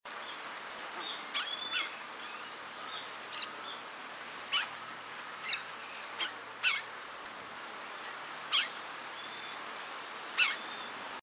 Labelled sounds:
Yellow-billed Cardinal (Paroaria capitata)
- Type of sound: call
- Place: Rio Pixaim, Poconé, Mato Grosso, Brazil
- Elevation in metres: 120
- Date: 2004-07-10 10:47
- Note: DCB 477-13Ad